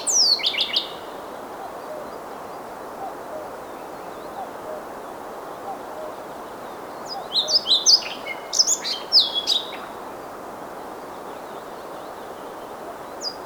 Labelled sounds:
Siberian Rubythroat (Calliope calliope)